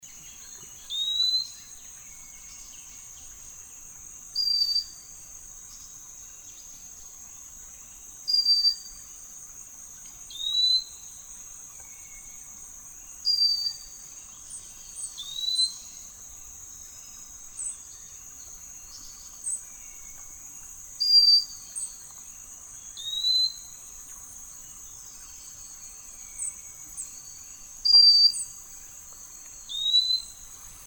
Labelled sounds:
Pygmy Cupwing (Pnoepyga pusilla)
- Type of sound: song
- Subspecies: harterti
- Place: Bukit Fraser, border of Pahang and Selangor, Malaysia
- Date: 2010-06-05 17:50
- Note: In thick understory along New Road, bird not seen